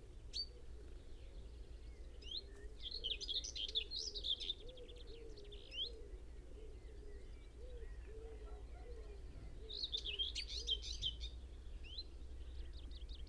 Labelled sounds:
Common Chiffchaff (Phylloscopus collybita)
- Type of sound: call